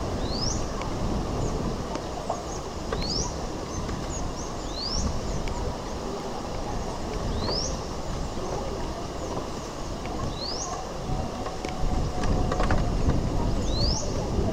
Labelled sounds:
Yellow-chinned Sunbird (Anthreptes rectirostris)
- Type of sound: call
- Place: Kakum, Ghana
- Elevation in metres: 800
- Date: 2018-03-20 17:00